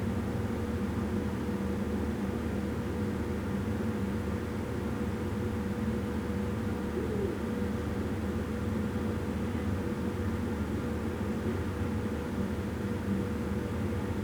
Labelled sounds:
Eurasian Eagle-Owl (Bubo bubo)
- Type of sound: song